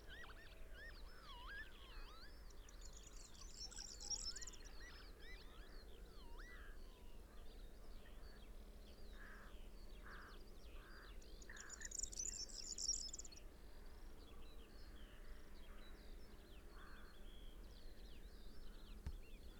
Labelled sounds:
Corn Bunting (Emberiza calandra)
- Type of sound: song